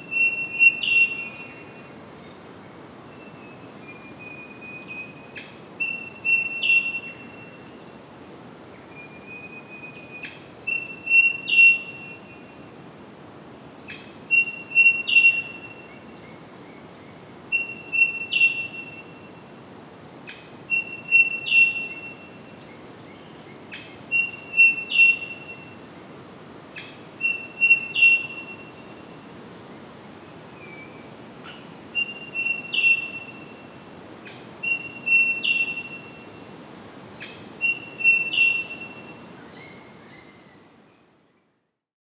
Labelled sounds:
Green Rosella (Platycercus caledonicus)
- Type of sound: song